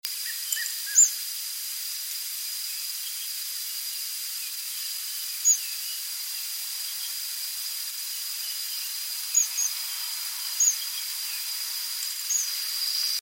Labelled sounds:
Swee Waxbill (Coccopygia melanotis)
- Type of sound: call
- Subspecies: melanotis
- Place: Blyde River Canyon Nature Reserve, South Africa
- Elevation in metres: 1200
- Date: 2009-12-31 16:38